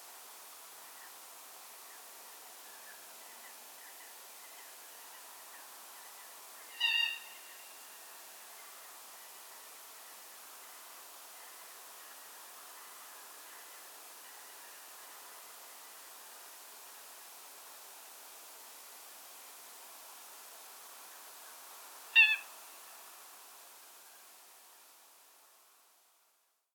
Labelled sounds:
Eurasian Coot (Fulica atra)
- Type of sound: flight call